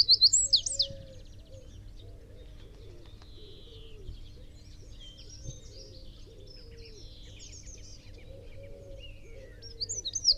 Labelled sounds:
Eurasian Wren (Troglodytes troglodytes)
- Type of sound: song